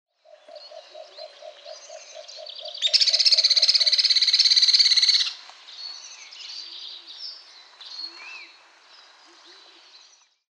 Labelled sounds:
Striped Woodpecker (Veniliornis lignarius)
- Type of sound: call
- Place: PN Puyehue-Aguas Calientes, X Región, Chile
- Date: 2018-12-03 07:00